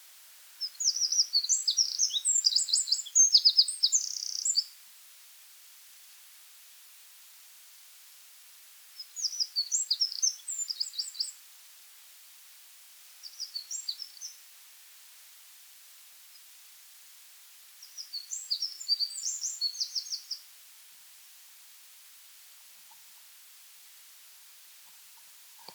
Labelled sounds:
Eurasian Wren (Troglodytes troglodytes)
- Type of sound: song